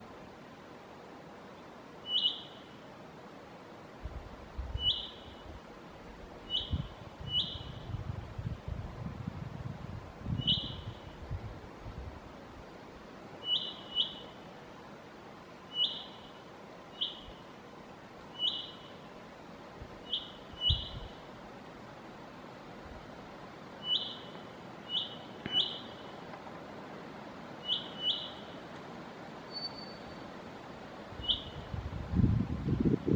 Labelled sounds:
Black-collared Jay (Cyanolyca armillata)
- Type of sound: song
- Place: V/Bellavista Sibundoy, Putumayo, Colombia
- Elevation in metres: 2500
- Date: 2015-03-21 16:14